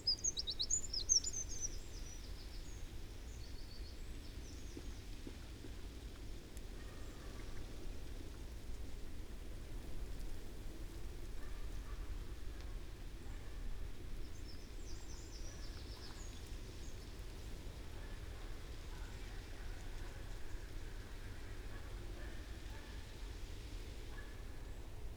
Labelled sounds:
Eurasian Wren (Troglodytes troglodytes)
- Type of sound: song